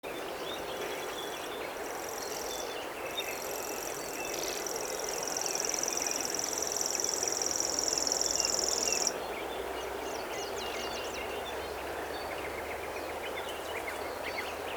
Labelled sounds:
Common Grasshopper Warbler (Locustella naevia)
- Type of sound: song
- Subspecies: straminea
- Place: Temirlan, Ordabasy District, South Kazakhstan, Kazakhstan
- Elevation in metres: 280
- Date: 2014-05-15 05:00